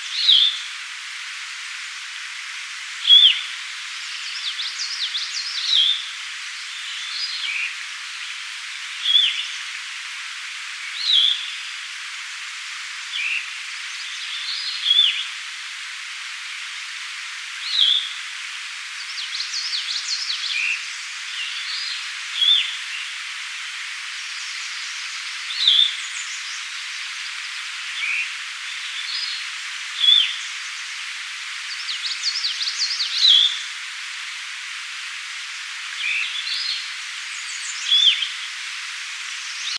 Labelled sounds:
Yellow-throated Vireo (Vireo flavifrons)
- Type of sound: song